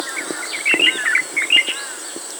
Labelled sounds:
Light-vented Bulbul (Pycnonotus sinensis)
- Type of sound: song
- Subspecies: orii
- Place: Motobu-chō, Kunigami-gun, Okinawa-ken, Japan
- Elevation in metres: 90
- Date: 2018-07-27 17:55